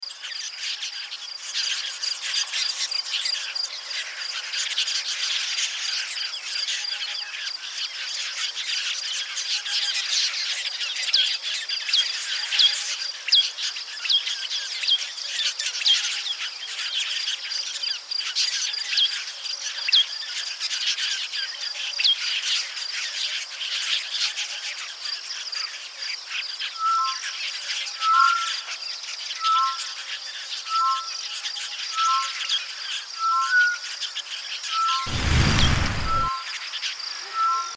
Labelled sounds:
Red-billed Quelea (Quelea quelea)
- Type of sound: call
- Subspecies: aethiopica
- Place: PDs Patch, W of Arusha, Arusha Region, Tanzania
- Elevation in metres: 1400
- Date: 2017-11-07 12:36
- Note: large group